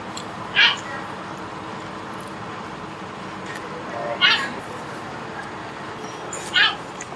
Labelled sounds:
Kelp Gull (Larus dominicanus)
- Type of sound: call
- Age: adult
- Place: São Francisco do Sul, Villa da Gloria, Santa Catarina, Brazil
- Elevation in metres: 130
- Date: 2022-05-15 11:16